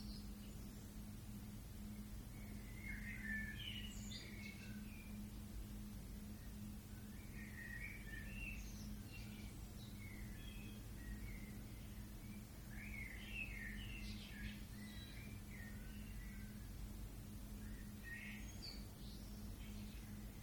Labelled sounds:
Common Blackbird (Turdus merula)
- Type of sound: song